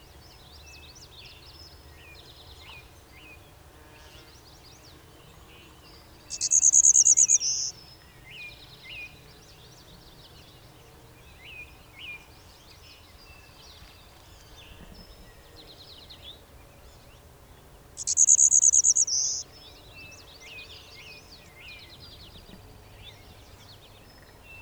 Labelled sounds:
Golden-winged Warbler (Vermivora chrysoptera)
- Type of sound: call and alternate song